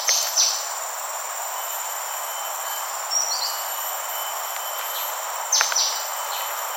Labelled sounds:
Purple-naped Sunbird (Kurochkinegramma hypogrammicum)
- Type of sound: call
- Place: Ayer Keroh Botanical Garden, Melaka, Peninsular Malaysia, Malaysia
- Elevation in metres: 30
- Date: 2022-12-07 05:00